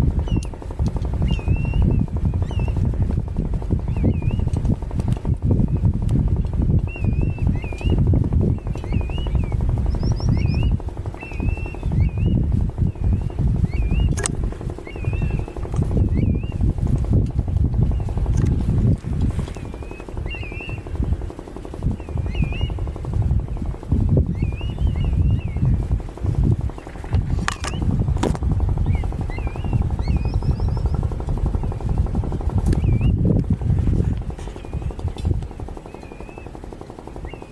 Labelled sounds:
Grey Plover (Pluvialis squatarola)